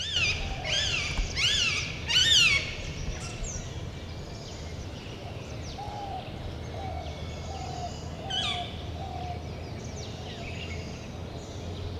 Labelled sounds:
Alexandrine Parakeet (Psittacula eupatria)
- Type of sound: call, song
- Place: Karwapani-Asarori Fireline, Dehradun, Uttarakhand, India
- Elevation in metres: 600
- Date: 2019-04-14 07:00